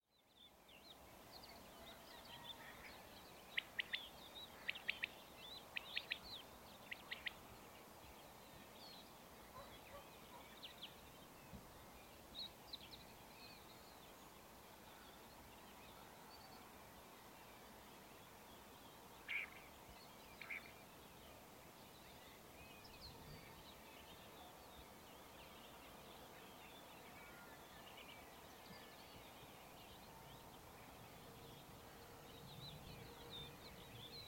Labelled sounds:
Common Quail (Coturnix coturnix)
- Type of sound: song
- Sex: male
- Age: adult
- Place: Alvega (near Ortiga), Abrantes, Santarém, Portugal
- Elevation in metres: 40
- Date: 2021-04-01 07:00